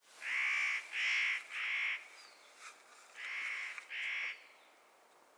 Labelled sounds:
Spotted Nutcracker (Nucifraga caryocatactes)
- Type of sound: call
- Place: Stolowe Mts. National Park, kłodzki, Województwo dolnośląskie, Poland
- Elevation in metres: 700
- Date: 2023-03-15 08:00